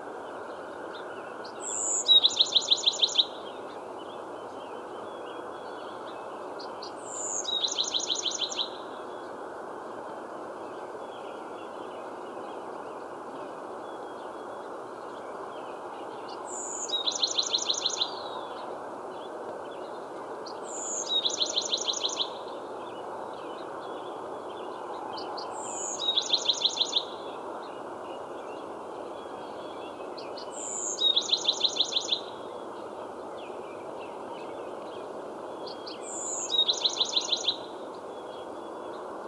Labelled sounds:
Bewick's Wren (Thryomanes bewickii)
- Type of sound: song